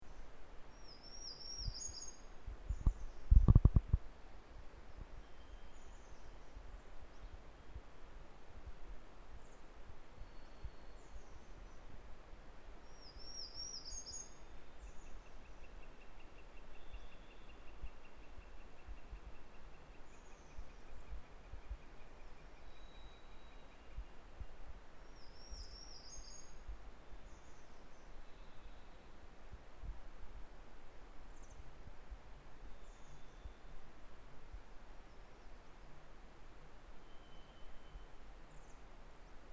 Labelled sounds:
Townsend's Warbler (Setophaga townsendi)
- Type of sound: song
- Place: Port Angeles, Clallam County, Washington, United States
- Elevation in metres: 340
- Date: 2018-05-06 14:00
- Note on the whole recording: Recorded on a Tascam DR-05 with a Polsen SCL-1075, amplified on Garage Band. Originally unknown bird, recording in humid rain forest environment from about mid-story in a tree. Later ID'ed as Townsend's Warbler via spectrographic analysis and comparison with other recordings on xeno canto